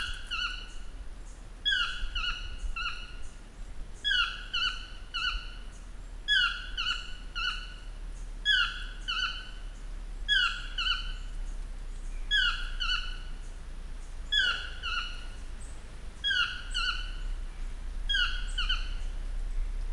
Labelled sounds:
Yellow-throated Toucan (Ramphastos ambiguus)
- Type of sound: song
- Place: Pipeline Road, Soberania National Park, Panama
- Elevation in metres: 70
- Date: 2017-03-03 11:45